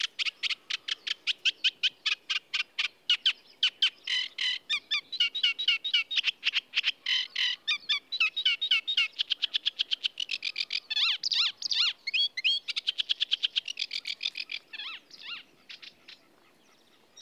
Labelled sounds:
Eurasian Reed Warbler (Acrocephalus scirpaceus)
- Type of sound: song